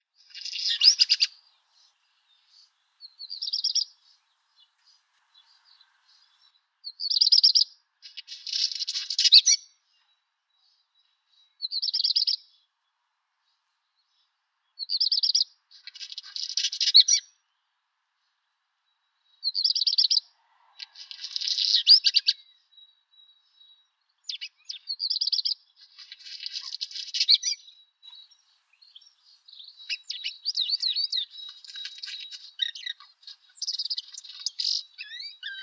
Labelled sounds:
Black Redstart (Phoenicurus ochruros)
- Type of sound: song
- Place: Čížkov, Plzeň-jih, Plzeňský kraj, Czech Republic
- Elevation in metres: 550
- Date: 2021-03-31 12:00